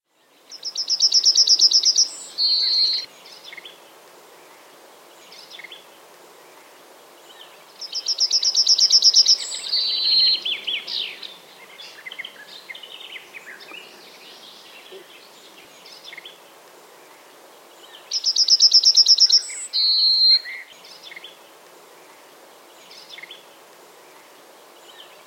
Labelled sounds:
Yellowhammer (Emberiza citrinella)
- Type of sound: song
- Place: Vuontee, Laukaa, Central Finland, Finland
- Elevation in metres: 90
- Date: 2007-04-15 07:00